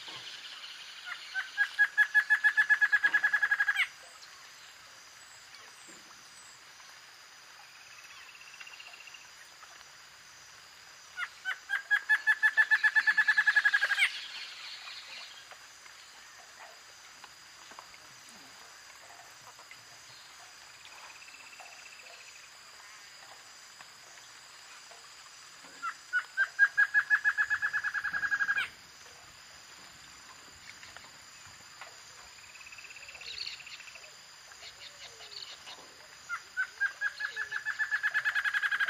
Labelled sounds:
Chestnut-backed Antshrike (Thamnophilus palliatus)